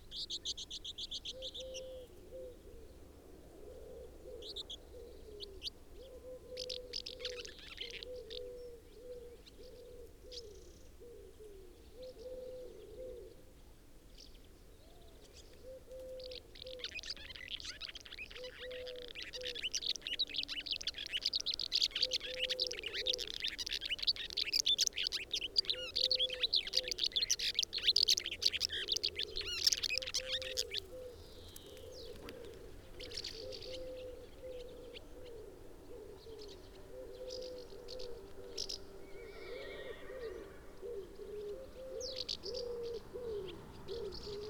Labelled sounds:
Common House Martin (Delichon urbicum)